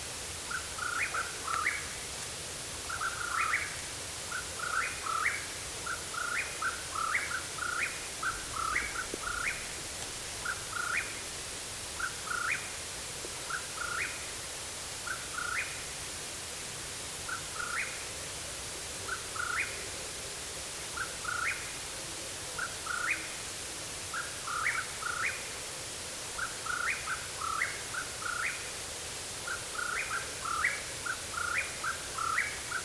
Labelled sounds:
Mexican Whip-poor-will (Antrostomus arizonae)
- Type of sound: song